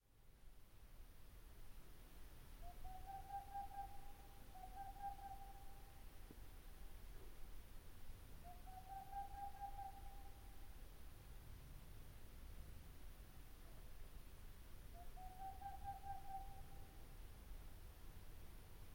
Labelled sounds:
Boreal Owl (Aegolius funereus)
- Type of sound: song
- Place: Baden-Württemberg (near Burladingen), Tübingen, Baden-Württemberg, Germany
- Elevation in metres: 850
- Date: 2017-03-16 20:30